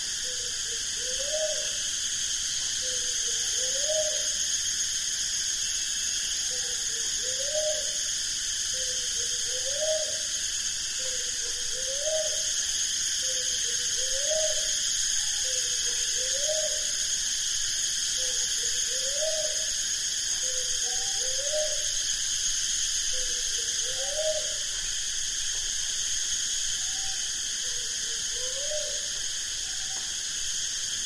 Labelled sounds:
Philippine Cuckoo-Dove (Macropygia tenuirostris)
- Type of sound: song